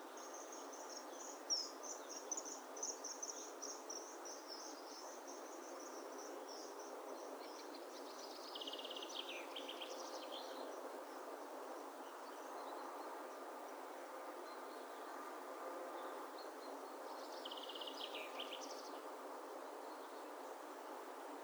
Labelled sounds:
Common Kingfisher (Alcedo atthis)